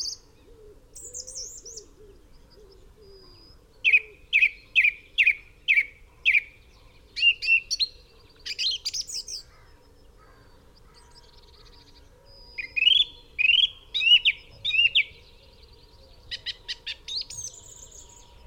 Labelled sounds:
Song Thrush (Turdus philomelos)
- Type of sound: song